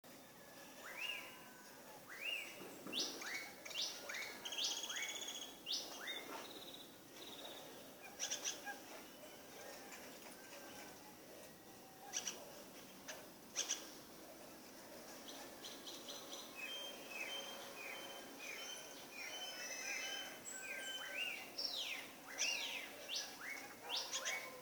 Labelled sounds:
Melodious Blackbird (Dives dives)
- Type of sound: call
- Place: Barrio La Caridad, Comayagua, Honduras
- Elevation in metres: 600
- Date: 2014-08-07 06:00
- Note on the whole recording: Melodious Blackbird is heard clearly at 00:01, 00:20 and 00:47. All other vocalizations are Quiscalus mexicanus